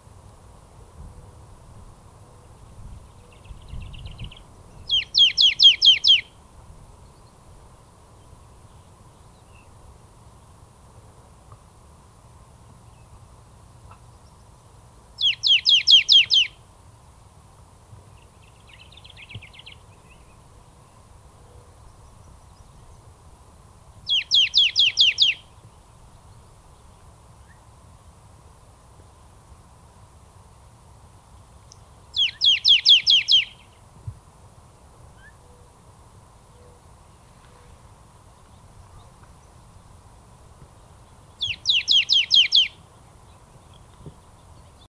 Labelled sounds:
Canyon Towhee (Melozone fusca)
- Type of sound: song